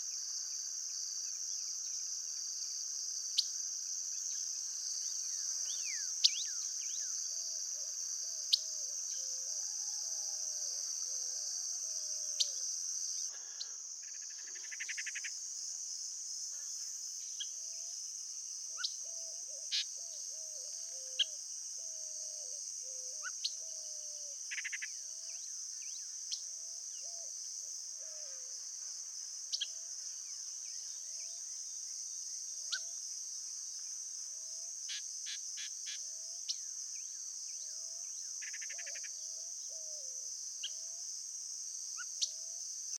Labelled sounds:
Painted Bunting (Passerina ciris)
- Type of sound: call